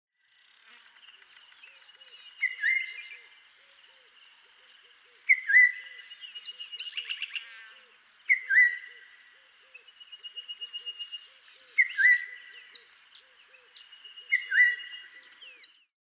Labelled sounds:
Southern Boubou (Laniarius ferrugineus)
- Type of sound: song
- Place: Nylsvley Nature Reserve, Limpopo, South Africa
- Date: 2013-02-02 17:00